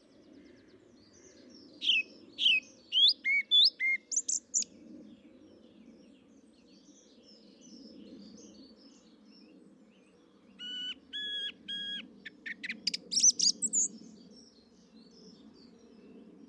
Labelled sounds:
Song Thrush (Turdus philomelos)